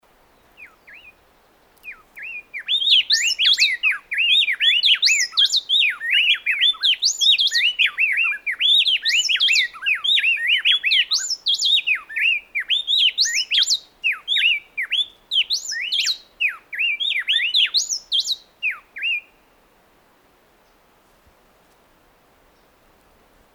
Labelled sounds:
Plain-tailed Wren (Pheugopedius euophrys)
- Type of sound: song
- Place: Huancayo-Pariahuanca road near Chilifruta, Junín, Peru
- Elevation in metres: 3300
- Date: 2008-04-30 12:13
- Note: Duet. Response to playback